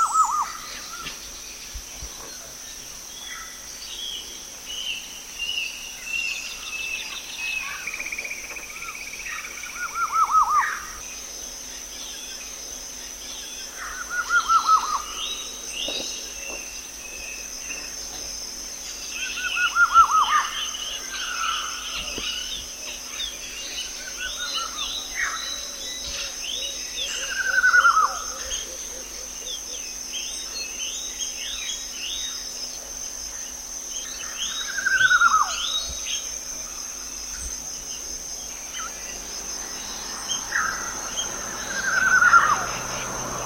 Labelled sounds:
Tanimbar Oriole (Oriolus decipiens)
- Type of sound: song